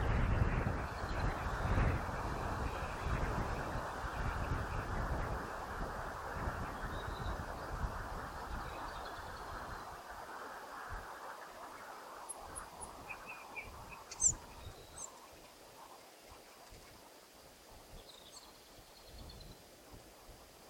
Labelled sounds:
Semicollared Flycatcher (Ficedula semitorquata)
- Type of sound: song